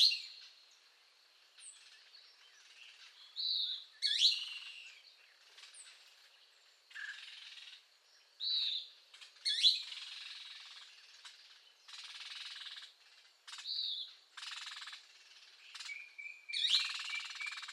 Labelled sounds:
Thick-billed Kingbird (Tyrannus crassirostris)
- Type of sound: call